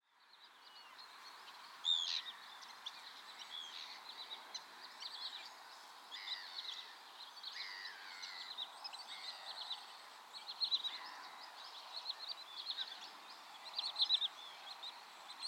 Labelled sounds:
Wood Sandpiper (Tringa glareola)
- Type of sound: call, flight call
- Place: Robertsfors Ö, Robertsfors Municipality, Västerbottens län, Sweden
- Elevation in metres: 0
- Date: 2022-07-15 20:30
- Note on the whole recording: Passive recording with SM4, birds migrating along the coast